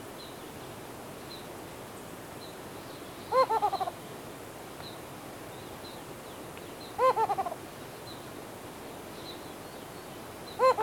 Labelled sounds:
Jocotoco Antpitta (Grallaria ridgelyi)